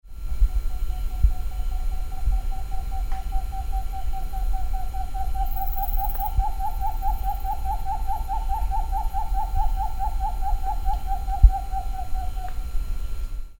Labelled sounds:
Rufescent Screech Owl (Megascops ingens)
- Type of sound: song, long song
- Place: Abra Patricia, Amazonas, Peru
- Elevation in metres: 2000
- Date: 2010-11-26 22:45
- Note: After playback. Seen, but ID not certain - anyone confirm?